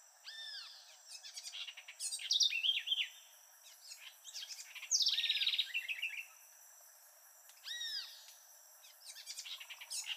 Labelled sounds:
House Wren (Troglodytes aedon)
- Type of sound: song